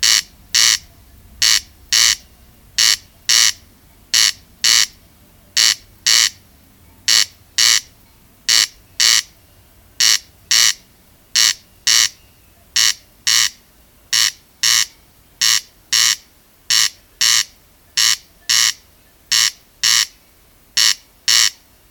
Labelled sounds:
Corn Crake (Crex crex)
- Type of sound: song